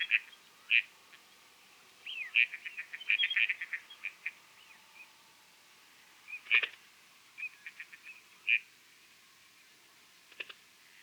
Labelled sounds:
Gadwall (Mareca strepera)